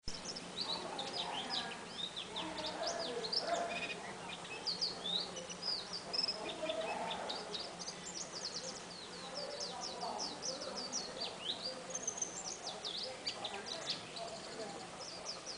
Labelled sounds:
Swinhoe's White-eye (Zosterops simplex)
- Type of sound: song
- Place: Yaan Shi, Sichuan Sheng, China
- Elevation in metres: 1300
- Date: 2015-04-23 10:00
- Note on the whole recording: This recording was transformed from video (MPG) to wma then to mp3 format without further modification. birds were seen in thick canopy